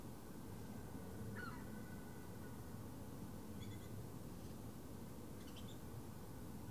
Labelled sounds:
Common Gull (Larus canus)
- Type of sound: flight call
- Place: Amersfoort, Graaf Janlaan, Utrecht, Netherlands
- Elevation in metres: 10
- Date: 2018-11-18 09:00
- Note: second call uncertain, also passer domesticus?